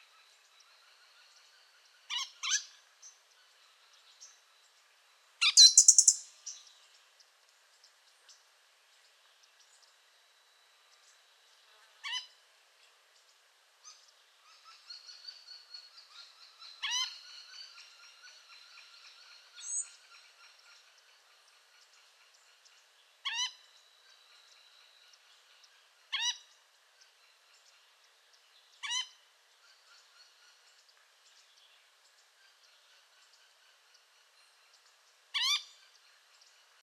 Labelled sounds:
Green-tailed Towhee (Pipilo chlorurus)